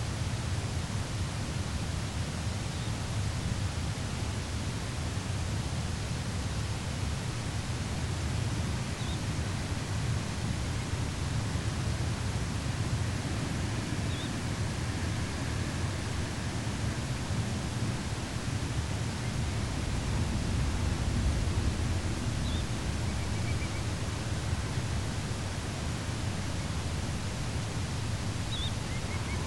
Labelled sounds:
Eurasian Whimbrel (Numenius phaeopus)
- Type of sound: nocturnal flight call